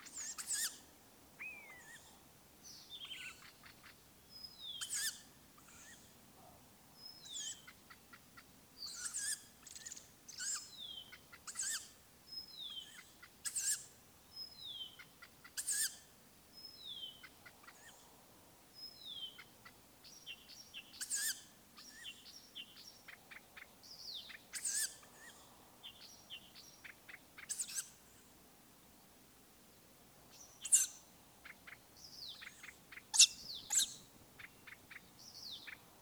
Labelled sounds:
Tawny Owl (Strix aluco)
- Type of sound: begging call